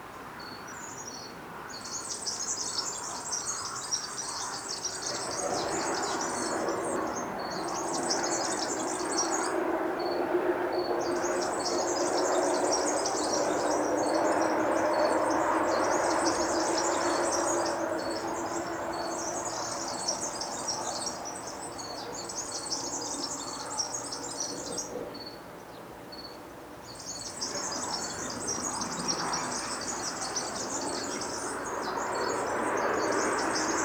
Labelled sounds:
European Serin (Serinus serinus)
- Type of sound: song